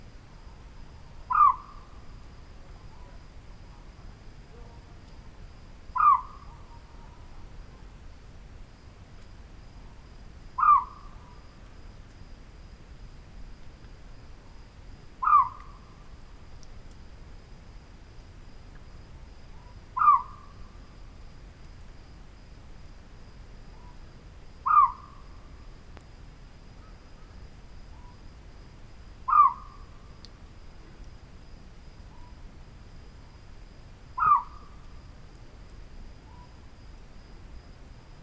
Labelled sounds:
African Scops Owl (Otus senegalensis)
- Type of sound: call
- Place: Manyoni, Singida, Tanzania
- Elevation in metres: 1400
- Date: 2014-07-31 21:10